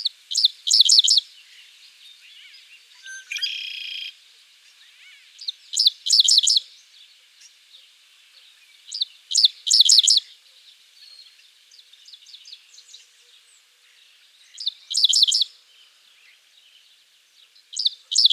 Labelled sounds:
Dickcissel (Spiza americana)
- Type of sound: song